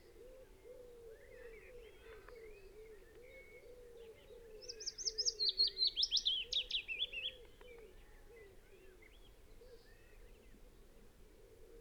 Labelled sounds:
Willow Warbler (Phylloscopus trochilus)
- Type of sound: song